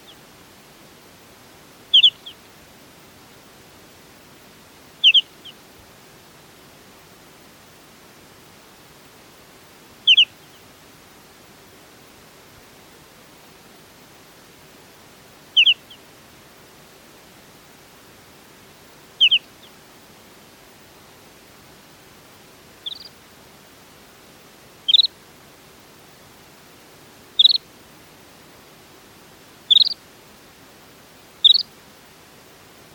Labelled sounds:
Isabelline Wheatear (Oenanthe isabellina)